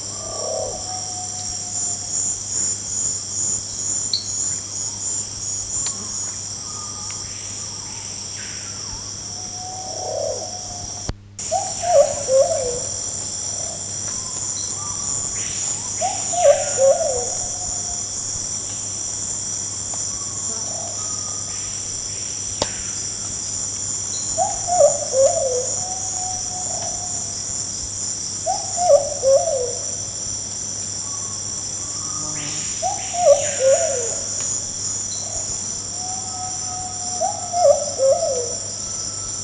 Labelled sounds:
Plumbeous Pigeon (Patagioenas plumbea)
- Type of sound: call
- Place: Cocha Cashu Biological Station, Manu National Park, Peru
- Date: 2001-08-22
- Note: Noise filtered.series of low calls followed by song given in response to playback of these calls. Habitat: Evergreen lowland forest, Flood plain forest. Ref: CC3B152